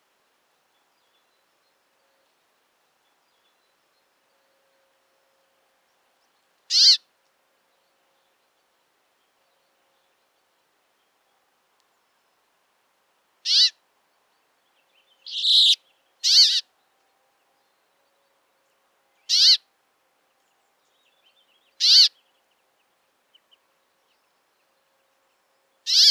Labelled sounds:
Brambling (Fringilla montifringilla)